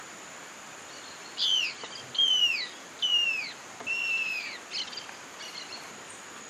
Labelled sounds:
Plain-crested Elaenia (Elaenia cristata)
- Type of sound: song
- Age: adult
- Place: Monte Alegre, Comunidade Tinguizal Kalunga, Goiás, Brazil
- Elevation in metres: 460
- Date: 2023-03-26 9:09
- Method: in the hand